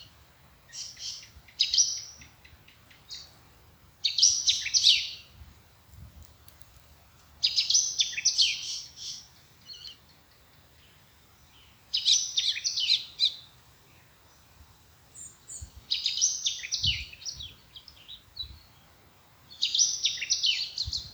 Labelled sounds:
Lemon-bellied Flyrobin (Microeca flavigaster)
- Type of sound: song